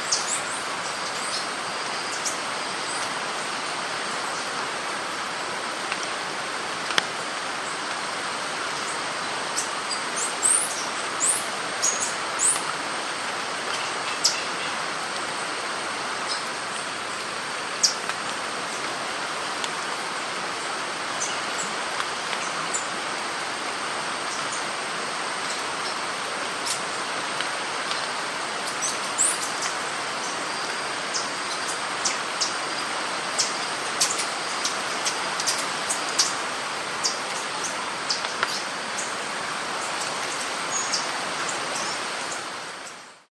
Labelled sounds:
Paradise Tanager (Tangara chilensis)